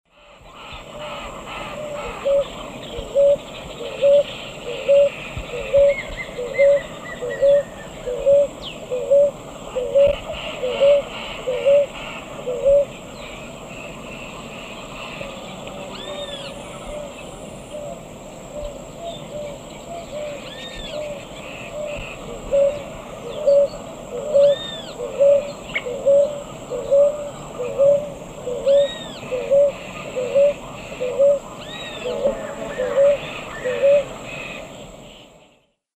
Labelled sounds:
Ruddy Ground Dove (Columbina talpacoti)
- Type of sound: song
- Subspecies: talpacoti
- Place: Pastaza: Kapawi area, Ecuador
- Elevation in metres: 250